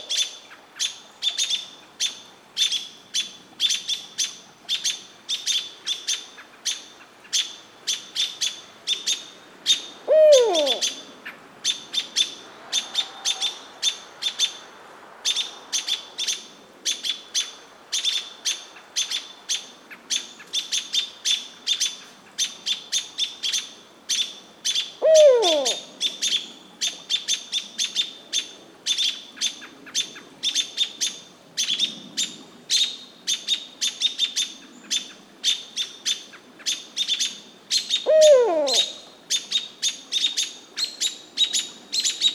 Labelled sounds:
Barred Owl (Strix varia)
- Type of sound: song